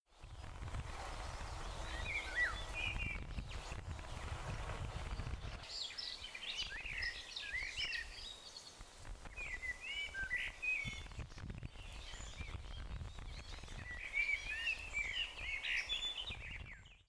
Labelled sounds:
Common Blackbird (Turdus merula)
- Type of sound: imitation, song
- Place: Vuosaari, Helsinki, Uusimaa, Finland
- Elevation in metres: 0
- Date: 2016-06-24 12:30
- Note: Mimicking Golden Oriole in the beginning. High pass filter, shortened